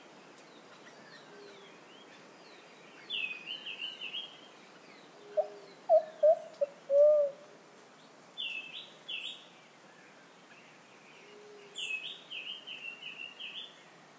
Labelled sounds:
Plumbeous Pigeon (Patagioenas plumbea)
- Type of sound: song